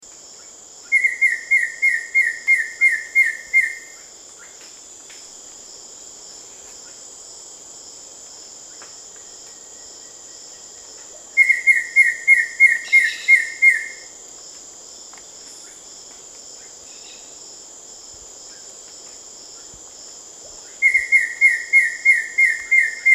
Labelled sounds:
Goeldi's Antbird (Percnostola goeldii)
- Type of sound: song
- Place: Amazonia Lodge, Peru
- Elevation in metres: 500